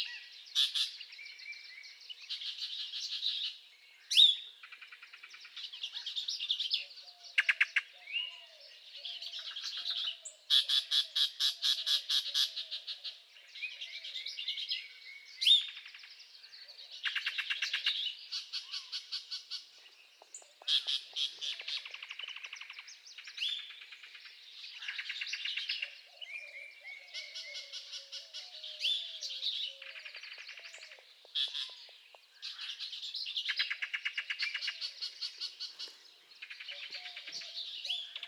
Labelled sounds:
Yellow-breasted Chat (Icteria virens)
- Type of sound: dawn song